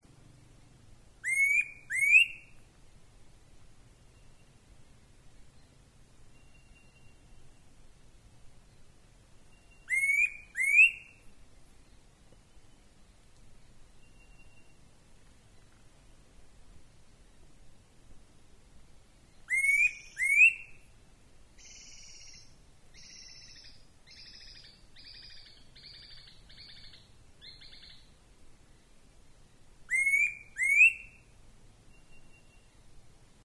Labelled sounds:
Santa Marta Antpitta (Grallaria bangsi)
- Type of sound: song
- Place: San Lorenzo Ridge, Santa Marta Mountains, Colombia
- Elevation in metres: 2550
- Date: 2013-05-20 11:00